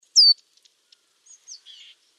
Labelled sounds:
Coal Tit (Periparus ater)
- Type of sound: call
- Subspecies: pekinensis
- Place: Lingshan, Mentougou, Beijing Shi, China
- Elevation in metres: 1600
- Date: 2017-11-08 15:00